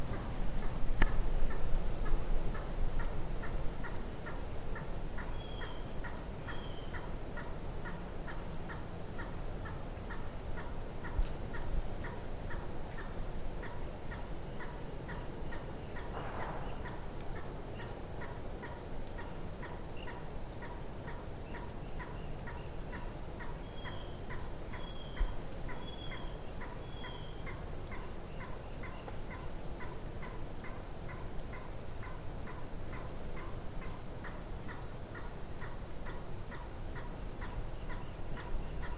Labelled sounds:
Red-necked Crake (Rallina tricolor)
- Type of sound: call
- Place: Near Desa Mira, East Morotai, Morotai Island, North Maluku, Indonesia
- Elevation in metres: 20
- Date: 2014-07-04 17:26
- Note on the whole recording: Prologned calls from 1 bird hidden in low vegetation in dried out gully, after playback of its own call. Identified by comparison with other recordings. Apparently the first record of Rallina tricolor for Morotai